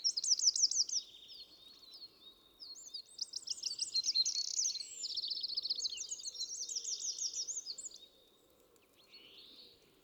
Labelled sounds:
Eurasian Wren (Troglodytes troglodytes)
- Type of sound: song